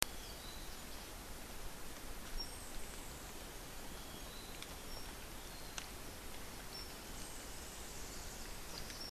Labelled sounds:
Ashy-headed Tyrannulet (Phyllomyias cinereiceps)
- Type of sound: song
- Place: La Aurora, Galan, Yariguies, Santander, Colombia
- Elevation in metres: 2700